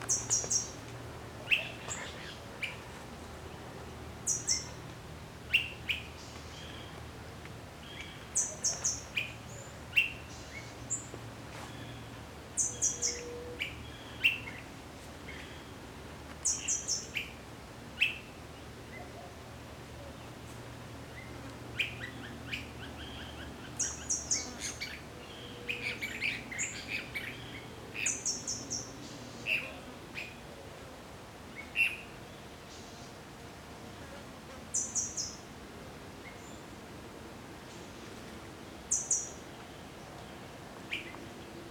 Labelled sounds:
Brown-crested Flycatcher (Myiarchus tyrannulus)
- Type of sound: song
- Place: La Libertad Department, El Salvador
- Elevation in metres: 30
- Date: 2016-12-08 10:00